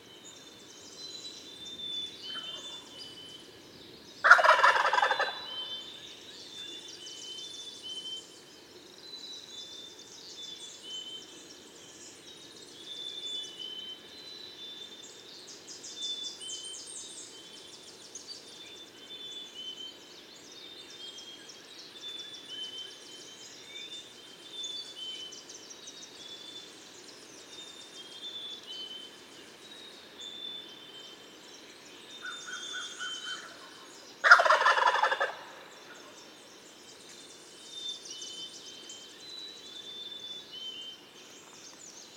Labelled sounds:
Wild Turkey (Meleagris gallopavo)
- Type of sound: song